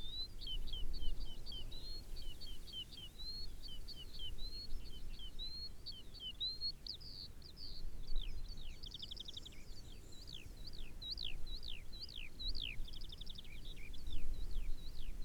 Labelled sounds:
Eurasian Skylark (Alauda arvensis)
- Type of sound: song